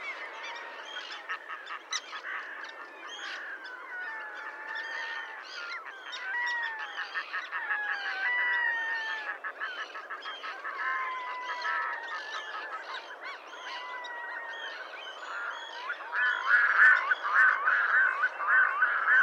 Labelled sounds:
Red-throated Loon (Gavia stellata)
- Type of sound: call, song
- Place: Tromsø, Tromsø, Troms, Norway
- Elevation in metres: 100
- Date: 2015-05-27 07:30